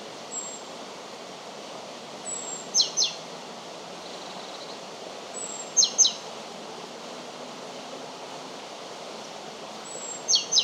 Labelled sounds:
Great Tit (Parus major)
- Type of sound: song